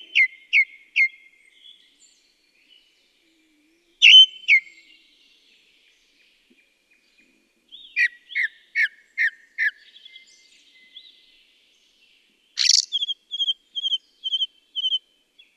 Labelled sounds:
Ring Ouzel (Turdus torquatus)
- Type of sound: song